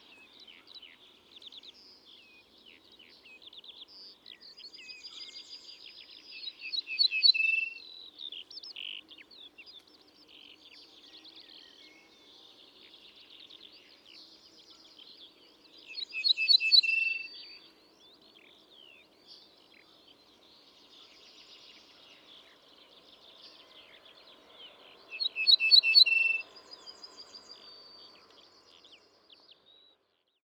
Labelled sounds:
Ortolan Bunting (Emberiza hortulana)
- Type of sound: song